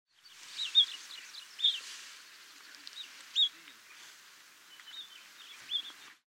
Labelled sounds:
Streaked Rosefinch (Carpodacus rubicilloides)
- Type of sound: call
- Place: Kanda Shan pass, Nangqian, Qinghai, China
- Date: 2019-07-13 10:30